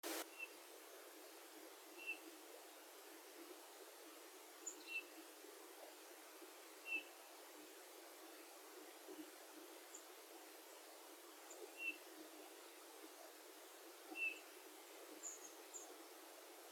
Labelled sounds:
Eurasian Bullfinch (Pyrrhula pyrrhula)
- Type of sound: call
- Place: Siebentischwald, Augsburg, Bavarian Swabia, Bavaria, Germany
- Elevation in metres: 500
- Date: 2017-11-07 16:00